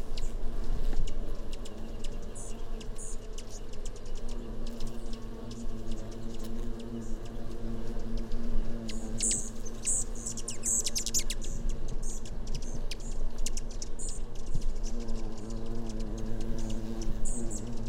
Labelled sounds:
Rufous Hummingbird (Selasphorus rufus)